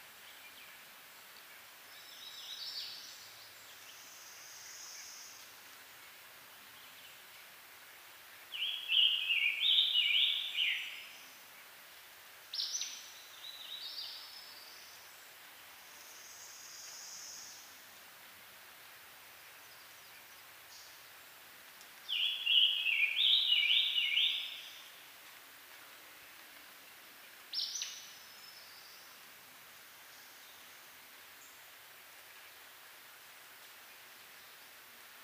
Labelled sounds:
Scarlet Tanager (Piranga olivacea)